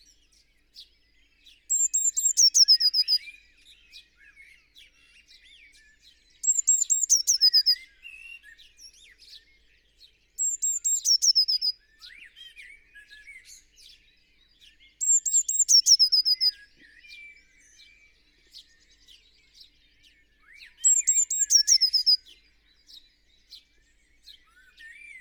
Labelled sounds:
Eurasian Blue Tit (Cyanistes caeruleus)